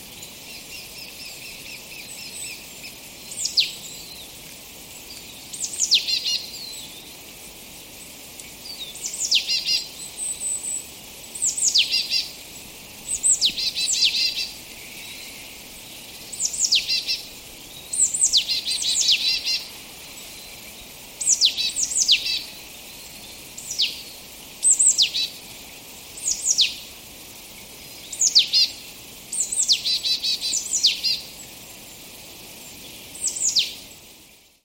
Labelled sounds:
Marsh Tit (Poecile palustris)
- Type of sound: call